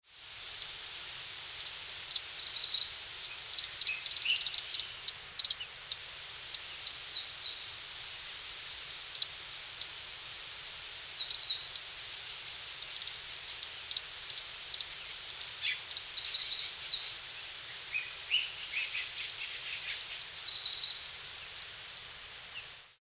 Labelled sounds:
Brown Firefinch (Lagonosticta nitidula)
- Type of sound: call
- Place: Mwekera Forestry College, Kitwe, Copperbelt, Zambia
- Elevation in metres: 1200
- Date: 2021-12-09